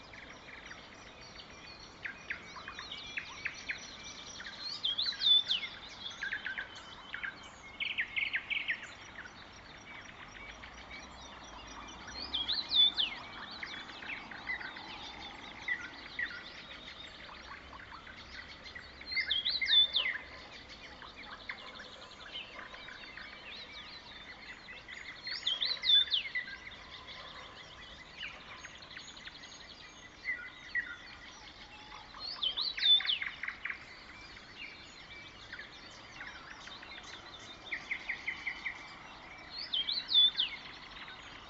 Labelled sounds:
Common Rosefinch (Carpodacus erythrinus)
- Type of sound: song